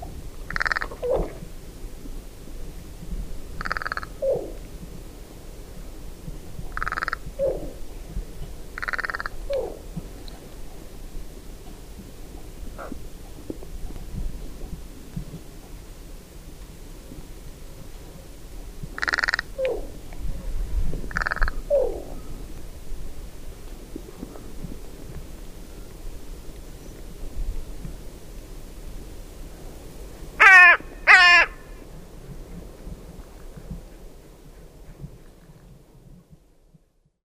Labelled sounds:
Carrion Crow (Corvus corone)
- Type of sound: call